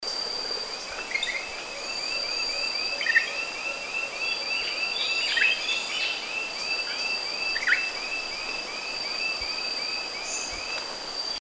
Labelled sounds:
Grey-capped Cicadabird (Edolisoma remotum)
- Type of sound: call
- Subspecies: erythropygium
- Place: Chupukama Ridge Guadalcanal 1360m, Solomon Islands
- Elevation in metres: 1470
- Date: 2015-09-15 16:59